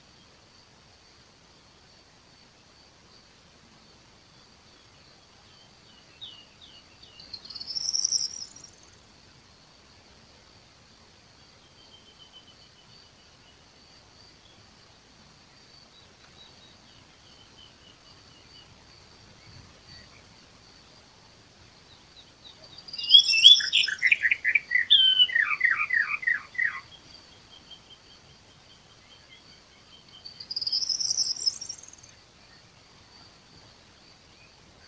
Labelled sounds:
Eastern Orphean Warbler (Curruca crassirostris)
- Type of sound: song